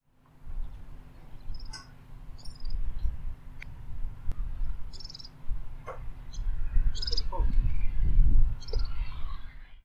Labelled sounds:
European Serin (Serinus serinus)
- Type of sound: flight call
- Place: Maashorst - Brobbelbies, Netherlands
- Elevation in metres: 20
- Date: 2020-10-22 09:57